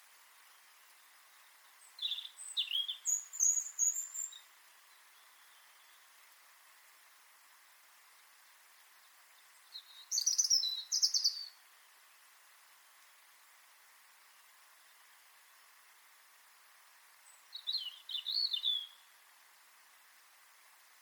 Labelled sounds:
European Robin (Erithacus rubecula)
- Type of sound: song
- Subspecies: rubecula
- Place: Chavin, Viveiro, Lugo, Galicia, Spain
- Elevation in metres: 56
- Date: 2009-06-11
- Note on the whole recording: Shorter strophes than usual